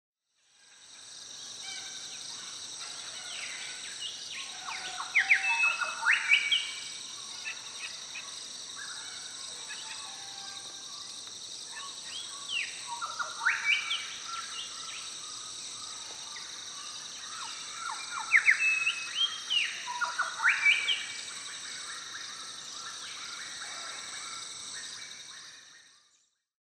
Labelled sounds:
Grey Shrikethrush (Colluricincla harmonica)
- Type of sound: song
- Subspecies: harmonica
- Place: Koombooloomba, Tablelands Regional, Queensland, Australia
- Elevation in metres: 700
- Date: 2020-01-19 08:30